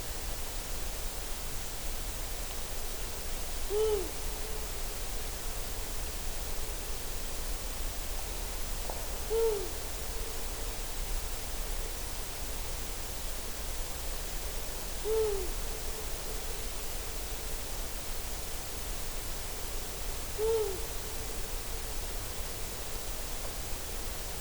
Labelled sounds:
Long-eared Owl (Asio otus)